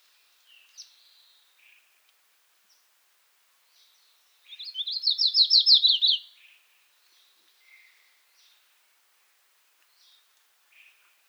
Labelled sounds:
Painted Whitestart (Myioborus pictus)
- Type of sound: song